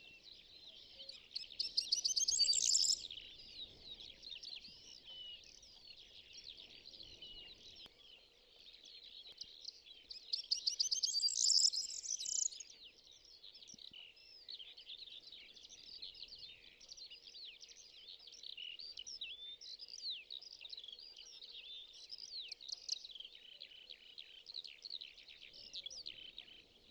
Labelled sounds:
Corn Bunting (Emberiza calandra)
- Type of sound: song